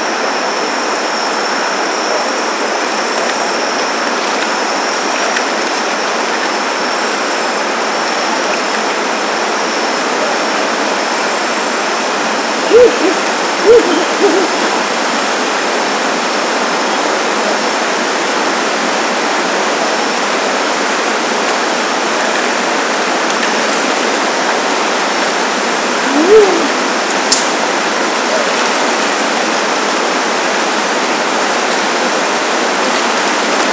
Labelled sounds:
African Wood Owl (Strix woodfordii)
- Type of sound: song